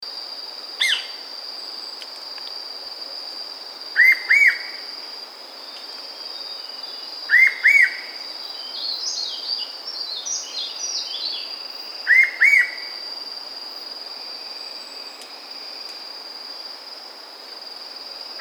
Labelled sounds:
Ornate Pitta (Pitta concinna)
- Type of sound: call, song
- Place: Gunung Rinjani, above Senaru, Lombok, West Nusa Tenggara, Indonesia
- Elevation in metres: 1000
- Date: 2012-11-13 06:17
- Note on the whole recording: Call, then song phrases - the call may have been made by a different bird